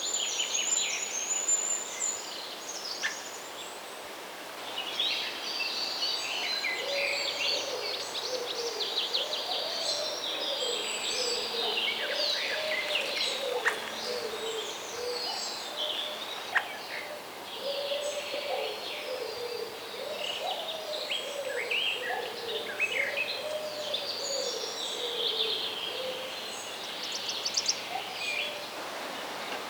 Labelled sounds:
White-backed Woodpecker (Dendrocopos leucotos)
- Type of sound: call